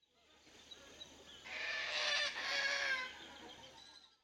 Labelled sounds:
Little Corella (Cacatua sanguinea)
- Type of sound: flight call
- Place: Kakadu National Park (near Kakadu), Northern Territory, Australia
- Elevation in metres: 10
- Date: 2012-08-15 07:00